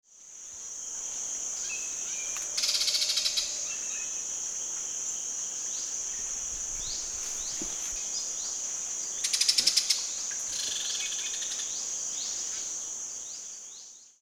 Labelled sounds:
Pink-footed Puffback (Dryoscopus angolensis)
- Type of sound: call
- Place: Zimmerman Plot, Kakamega Forest, Kenya
- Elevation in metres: 1600
- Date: 2012-02-29 10:00
- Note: Two call types likely from each member of the pair: the rattle and the churr. Birds in deep forest interior with slowly moving mixed flock in the subcanopy